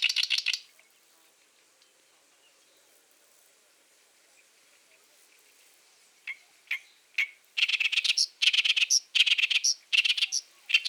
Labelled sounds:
Oriental Reed Warbler (Acrocephalus orientalis)
- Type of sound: song